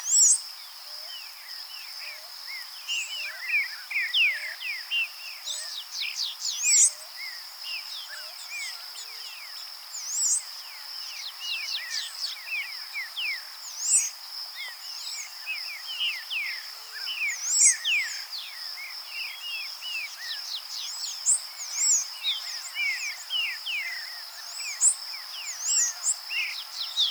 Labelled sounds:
Little Inca Finch (Incaspiza watkinsi)
- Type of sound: call, song
- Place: Jaen (near San Agustin), Jaén, Cajamarca, Peru
- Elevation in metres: 800
- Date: 2023-12-12 17:30